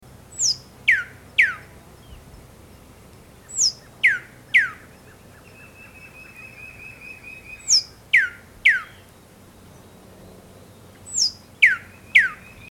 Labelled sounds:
Long-billed Wren (Cantorchilus longirostris)
- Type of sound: song, short song
- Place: Brazil Araripe National Forest, Crato, Ceará State, Brazil
- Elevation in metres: 900
- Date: 2007-01-20 07:18